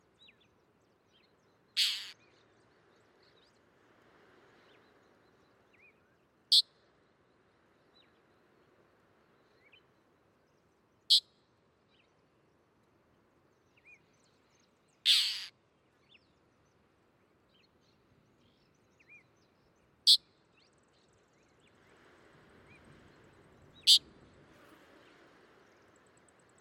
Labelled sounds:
Chalk-browed Mockingbird (Mimus saturninus)
- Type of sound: call
- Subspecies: modulator
- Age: adult
- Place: Barra do Quaraí, Rio Grande do Sul, Brazil
- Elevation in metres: 50
- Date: 2022-12-12 09:00
- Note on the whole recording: Três indivíduos interagindo